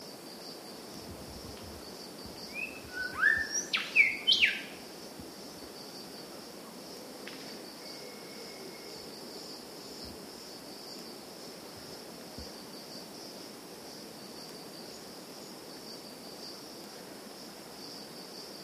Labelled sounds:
Yellow-throated Whistler (Pachycephala macrorhyncha)
- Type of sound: song
- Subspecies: calliope
- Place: Namulutu River, Lore, Lautem, East Timor
- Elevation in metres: 8
- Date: 2005-06-04 09:50
- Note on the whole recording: Incredible song; duets; a future 'Timor Whistler' perhaps